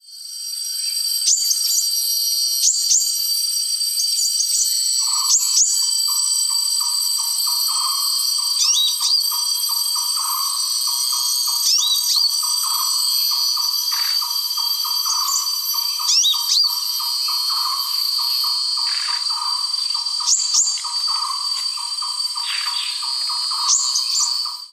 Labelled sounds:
Plain Sunbird (Anthreptes simplex)
- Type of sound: call
- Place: Johor, Panti Forest Reserve, Malaysia
- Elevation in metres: 10
- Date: 2013-07-17 10:30